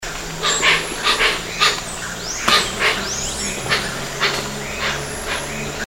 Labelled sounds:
Hoatzin (Opisthocomus hoazin)
- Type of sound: call
- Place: Guaraunos, Sucre, Venezuela
- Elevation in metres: 20
- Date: 2002-05-06 06:30
- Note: Calls from several